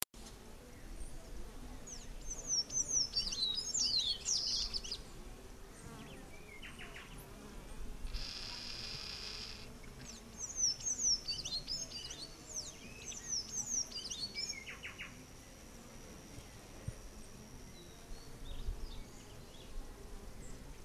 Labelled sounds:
Sayaca Tanager (Thraupis sayaca)
- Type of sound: song
- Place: Urpuma, Sandillani, PNN Cotapata, La Paz, Bolivia
- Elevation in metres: 1950